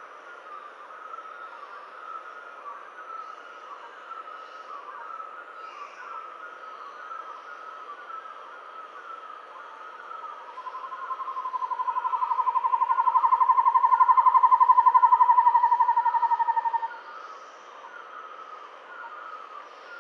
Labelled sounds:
Asian Barred Owlet (Glaucidium cuculoides)
- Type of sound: song